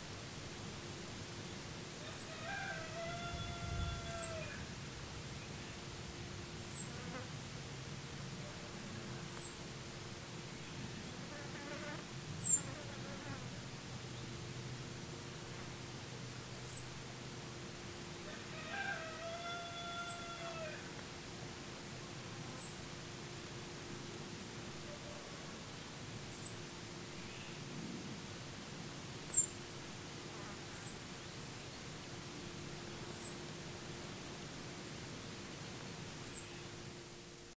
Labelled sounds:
Cirl Bunting (Emberiza cirlus)
- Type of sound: call